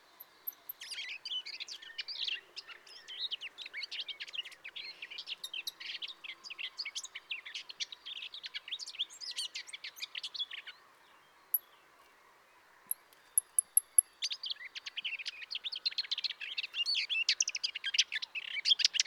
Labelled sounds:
Lesser Whitethroat (Curruca curruca)
- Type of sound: song
- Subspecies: curruca
- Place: Zwochau, Germany
- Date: 2018-04-11 15:54